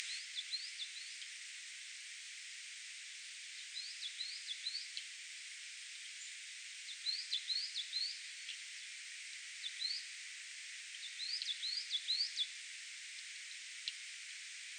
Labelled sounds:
Coal Tit (Periparus ater)
- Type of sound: song
- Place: Siebentischwald, Augsburg, Bavarian Swabia, Bavaria(katta 1), Germany
- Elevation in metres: 500
- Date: 2016-02-12 12:00